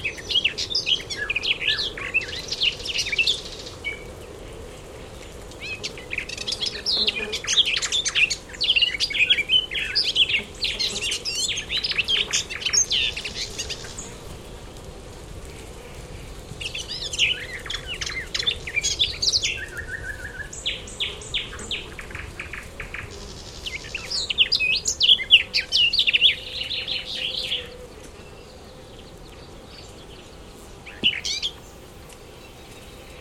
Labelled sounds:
Garden Warbler (Sylvia borin)
- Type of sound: song